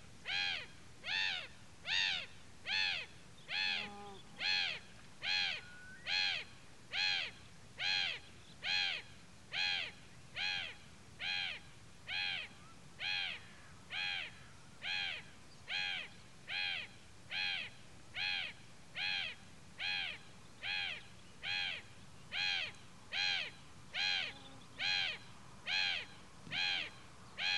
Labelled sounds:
Northern Raven (Corvus corax)
- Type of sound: call